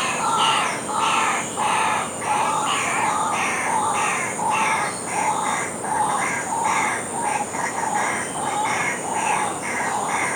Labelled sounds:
White-breasted Waterhen (Amaurornis phoenicurus)
- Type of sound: song